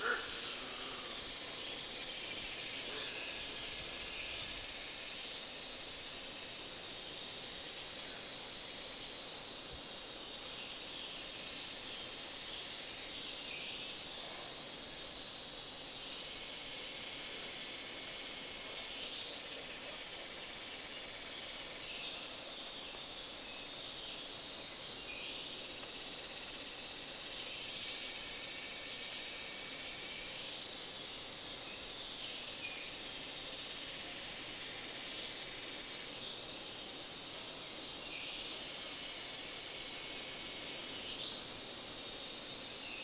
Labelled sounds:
Palm-nut Vulture (Gypohierax angolensis)
- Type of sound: call